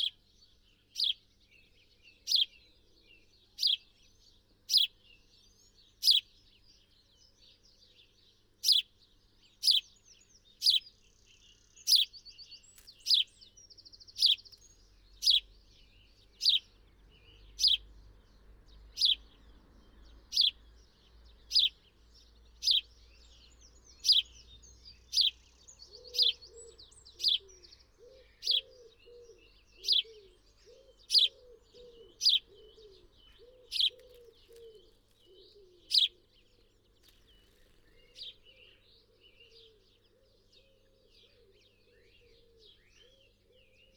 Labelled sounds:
House Sparrow (Passer domesticus)
- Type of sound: call